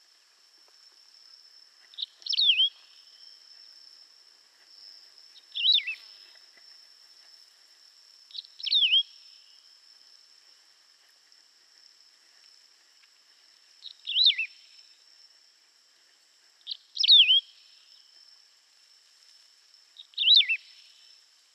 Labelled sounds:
Wedge-tailed Grass Finch (Emberizoides herbicola)